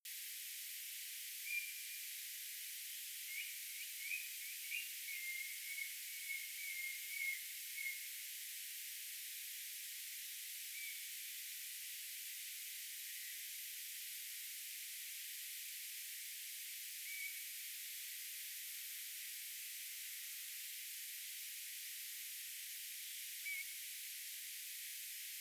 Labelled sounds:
Eurasian Stone-curlew (Burhinus oedicnemus)
- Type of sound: nocturnal flight call
- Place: Angers, Maine-et-Loire, Pays de la Loire, France
- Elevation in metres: 40
- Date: 2021-03-28 05:00
- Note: only this call